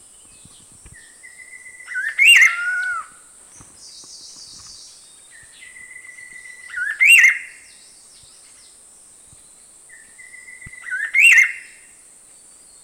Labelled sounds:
Silver-eared Laughingthrush (Trochalopteron melanostigma)
- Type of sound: call, song
- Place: Doi Lang, near Upper Army Checkpoint, Thailand
- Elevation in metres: 2000
- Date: 2014-02-27 08:10
- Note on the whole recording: A few birds in lower storey of primary forest, on western ridge on Burmese border